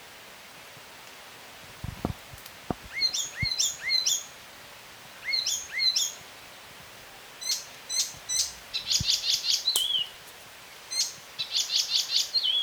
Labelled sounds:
Icterine Warbler (Hippolais icterina)
- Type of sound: song